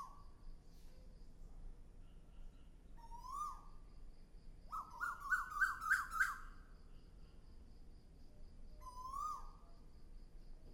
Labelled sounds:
Asian Koel (Eudynamys scolopaceus)